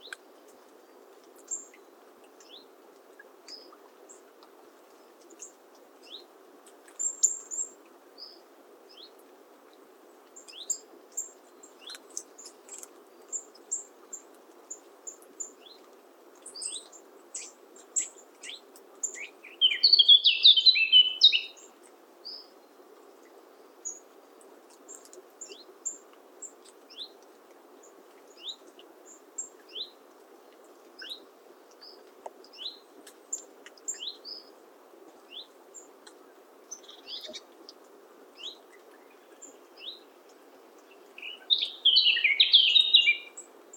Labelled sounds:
Common Firecrest (Regulus ignicapilla)